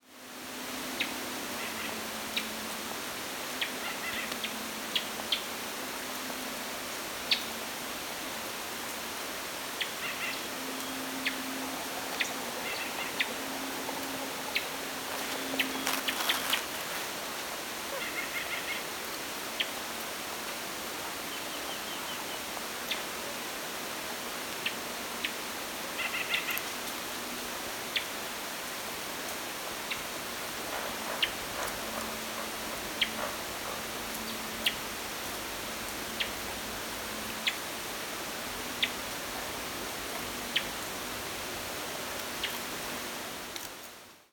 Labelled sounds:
Hermit Thrush (Catharus guttatus)
- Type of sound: call
- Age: adult
- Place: Patagonia Lake SP, Santa Cruz Co., Arizona, United States
- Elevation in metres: 1200
- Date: 2021-01-15 8:31
- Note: 'chip' natural vocalization